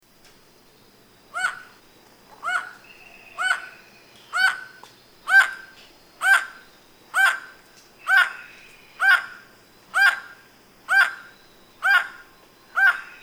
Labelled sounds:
Chestnut-tipped Toucanet (Aulacorhynchus derbianus)
- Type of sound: song
- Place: Puerto Minero, Cordillera del Condor, Zamora-Chinchipe, Ecuador
- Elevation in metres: 1400
- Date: 2012-04-07 06:40